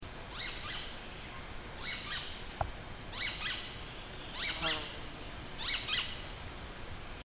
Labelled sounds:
Crested Treeswift (Hemiprocne coronata)
- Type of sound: call
- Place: Sorng Rokavorn Community Forest, Oddar Meanchey Province, Cambodia
- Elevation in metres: 60
- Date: 2010-11-28 08:10
- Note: (distant)